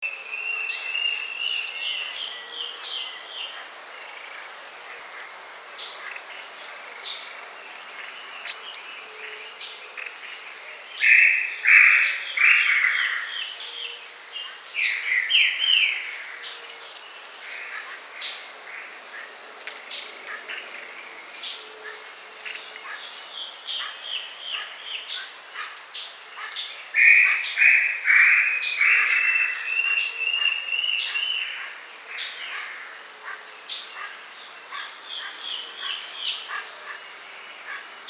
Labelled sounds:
Half-collared Sparrow (Arremon semitorquatus)
- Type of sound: song
- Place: Distrito São Luis, Londrina, Paraná, Brazil
- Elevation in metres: 560
- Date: 2009-08-04
- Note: Primeiro registro para o norte do PR, artigo em preparação; (First record for northern PR, preparing article)